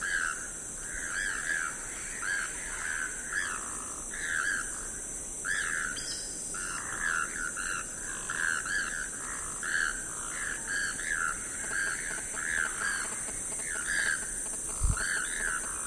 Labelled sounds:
Choco Toucan (Ramphastos brevis)
- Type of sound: call